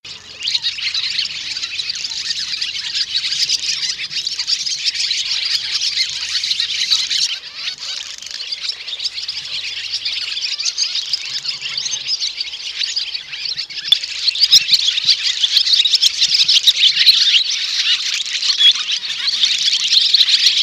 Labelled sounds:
Barn Swallow (Hirundo rustica)
- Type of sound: call, flight call, song, subsong
- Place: Lussat, Creuse, Nouvelle-Aquitaine, France
- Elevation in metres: 380
- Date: 2021-05-01 09:00